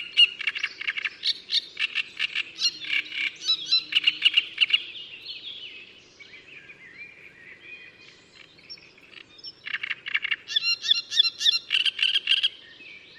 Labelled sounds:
Great Reed Warbler (Acrocephalus arundinaceus)
- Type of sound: song